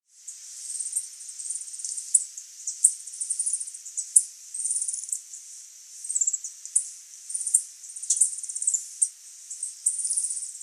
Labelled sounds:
Pearled Treerunner (Margarornis squamiger)
- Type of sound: call, song
- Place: Gualaceo road, Azuay, Ecuador
- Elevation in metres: 1500
- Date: 1993-12-28
- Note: ID certainty 100%. (Archiv. tape 24 side A track 1 seq. A)